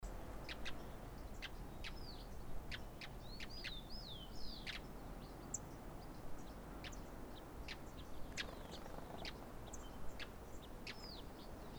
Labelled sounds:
Citron-headed Yellow Finch (Sicalis luteocephala)
- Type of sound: call
- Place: Rio Seco, Yavi, Jujuy, Argentina
- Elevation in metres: 3500
- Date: 2012-02-14 16:00